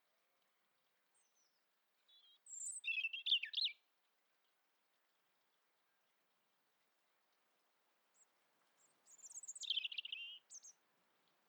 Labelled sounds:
European Robin (Erithacus rubecula)
- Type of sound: song